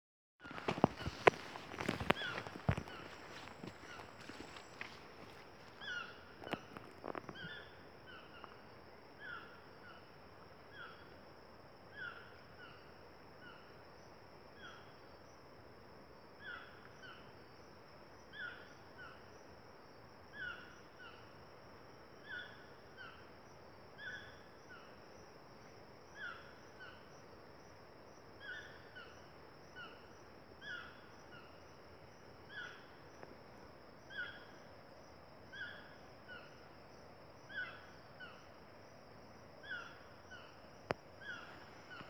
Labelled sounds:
Yellow-throated Toucan (Ramphastos ambiguus)
- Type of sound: call, song
- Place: Pitalito-Mocoa road, km 51 trail, Santa Rosa, Cauca, Colombia
- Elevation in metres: 1200
- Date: 2016-05-16 18:00